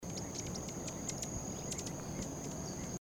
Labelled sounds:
Short-tailed Woodstar (Myrmia micrura)
- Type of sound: call
- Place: Aguas Verdes, Tumbes dept., Peru
- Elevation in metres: 10
- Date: 2009-06-01 07:00
- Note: A female-plumaged bird hovering around mangroves